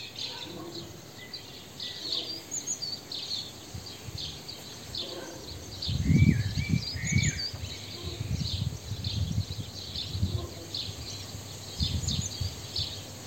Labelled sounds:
Coal Tit (Periparus ater)